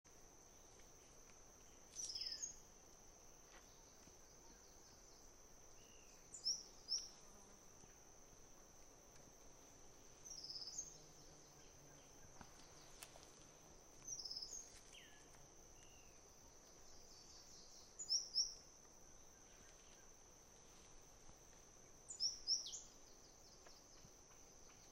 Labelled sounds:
White-winged Tanager (Piranga leucoptera)
- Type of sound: song
- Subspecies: ardens
- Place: Miguelito Pipeline Rd., Cochabamba dept., Bolivia
- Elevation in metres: 1700
- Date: 2016-09-12 10:00
- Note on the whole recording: Male singing in the crown of c. 15 m tall tree